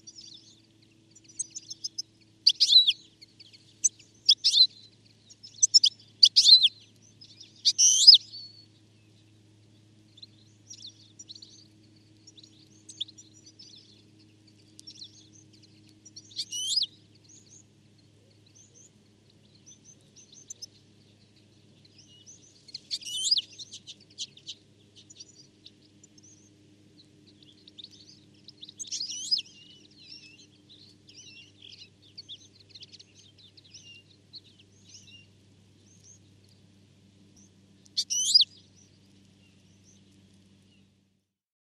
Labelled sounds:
European Goldfinch (Carduelis carduelis)
- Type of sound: call